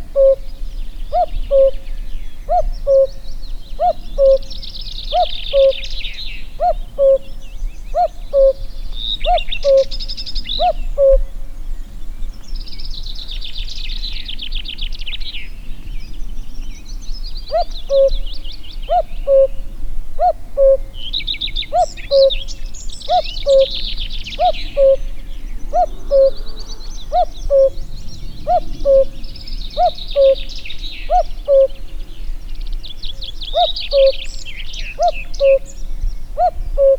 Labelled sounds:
Common Cuckoo (Cuculus canorus)
- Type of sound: song